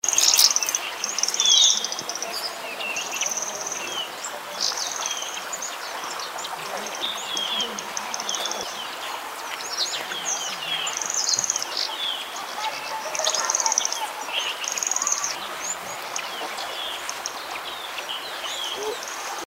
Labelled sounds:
Blue-fronted Redstart (Phoenicurus frontalis)
- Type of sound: call
- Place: Dochu La, Bhutan
- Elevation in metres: 3200
- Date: 2012-11-06 11:30